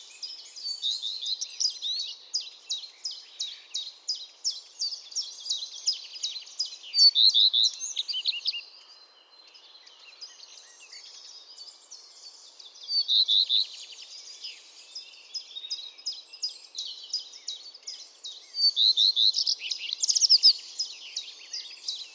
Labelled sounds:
Common Redstart (Phoenicurus phoenicurus)
- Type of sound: song
- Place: Ville-d'Avray, Hauts-de-Seine, Île-de-France, France
- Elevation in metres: 130
- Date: 2020-04-23 07:00